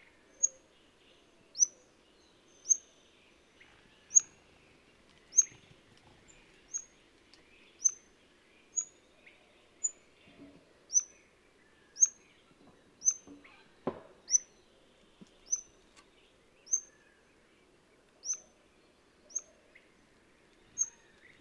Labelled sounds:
Blue-throated Mountaingem (Lampornis clemenciae)